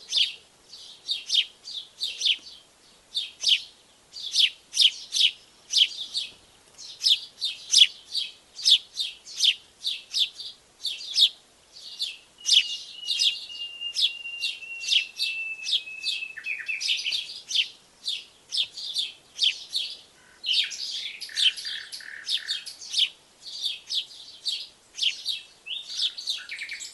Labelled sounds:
House Sparrow (Passer domesticus)